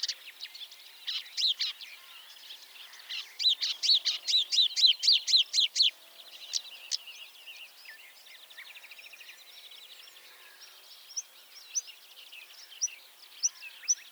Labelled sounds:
Marsh Warbler (Acrocephalus palustris)